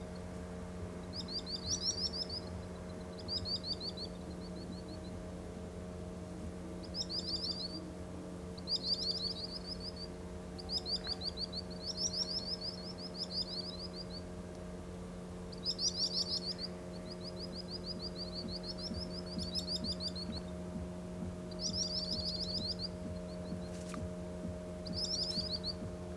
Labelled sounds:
Common Sandpiper (Actitis hypoleucos)
- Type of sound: call